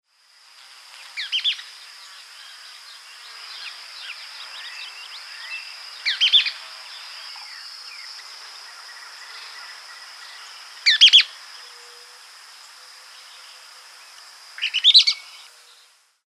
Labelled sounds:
Mouse-colored Tyrannulet (Phaeomyias murina)
- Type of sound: song
- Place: PN Iguazu, Misiones, Argentina
- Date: 1994-10-13